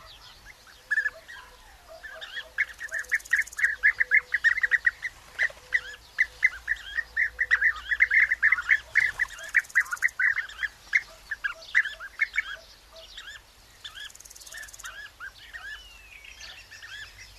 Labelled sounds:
European Bee-eater (Merops apiaster)